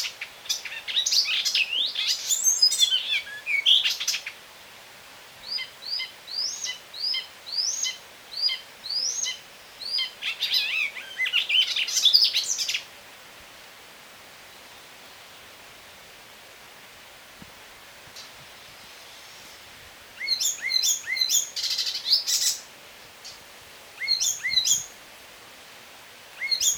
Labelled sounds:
Icterine Warbler (Hippolais icterina)
- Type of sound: song